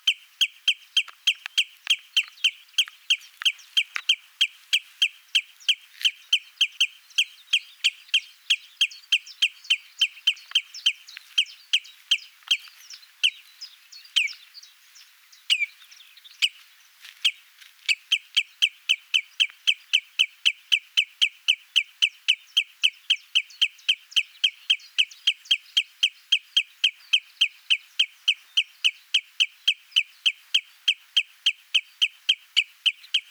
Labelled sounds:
Common Redshank (Tringa totanus)
- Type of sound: alarm call
- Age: adult
- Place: Ammerland (near Apen), Niedersachsen, Germany
- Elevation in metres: 0
- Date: 2020-06-17 14:30
- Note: Alarm call, probably chicks around as the adults both were warning a lot and didn't fly away. Bird was sitting on a fence pole. High Pass Filter (2500Hz, 24db)